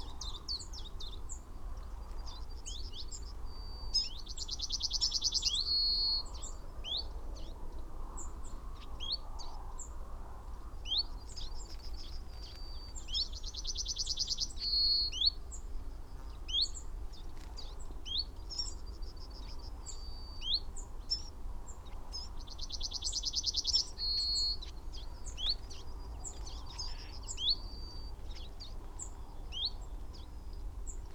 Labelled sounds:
Common Chiffchaff (Phylloscopus collybita)